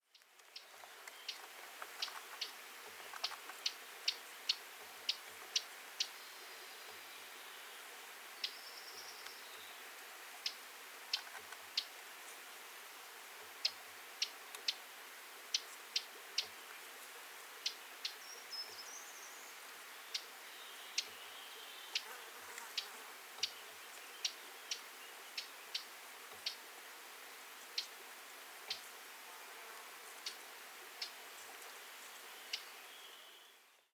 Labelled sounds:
Eastern Subalpine Warbler (Curruca cantillans)
- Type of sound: alarm call
- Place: Sant'Egidio alla Vibrata, TE, Italy
- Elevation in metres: 240
- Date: 2017-04-22 11:00
- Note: A male alarming from a bramble bush in a clearing